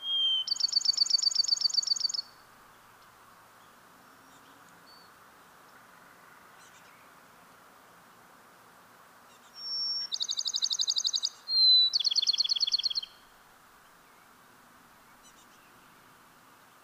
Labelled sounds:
Bachman's Sparrow (Peucaea aestivalis)
- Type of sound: song